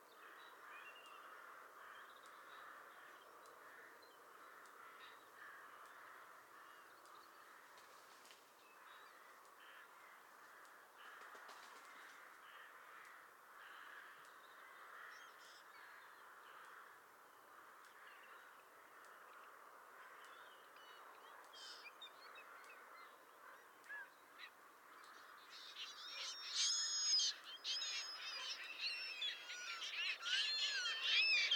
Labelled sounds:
Common Gull (Larus canus)
- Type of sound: call